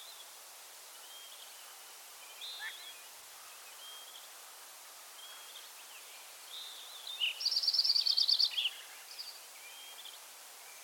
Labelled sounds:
Lincoln's Sparrow (Melospiza lincolnii)
- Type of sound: song